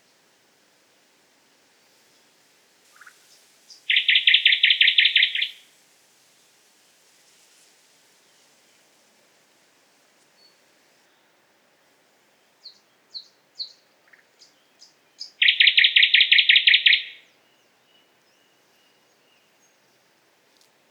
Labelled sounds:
Thrush Nightingale (Luscinia luscinia)
- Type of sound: song